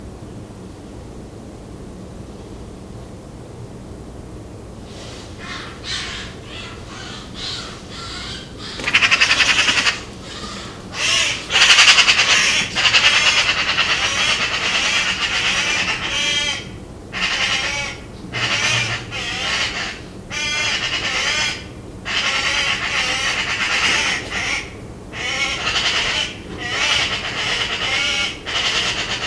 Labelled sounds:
Eurasian Magpie (Pica pica)
- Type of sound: alarm call, nocturnal flight call
- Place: Great Britain (near Shirley), West Midlands, England, United Kingdom
- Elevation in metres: 130
- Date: 2021-05-19 03:30
- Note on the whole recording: Unmodified recording made in a suburban garden of a Carrion Crow attack upon a Eurasian Magpie's nest. The alarm/distress calls of the pair of nesting Magpie and a third more distant bird could be heard from 0323 to 03:53 am